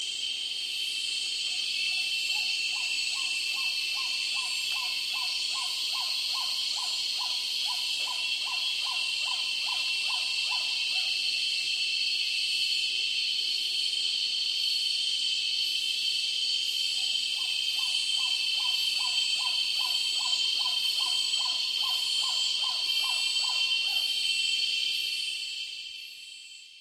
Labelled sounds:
Black-tailed Trogon (Trogon melanurus)
- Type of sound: call
- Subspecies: melanurus
- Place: Forêt des Malgaches, Saint Laurent Du Maroni, French Guiana
- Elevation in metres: 40
- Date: 2017-09-01 10:30
- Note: Habitat is a sandy soil secondary forest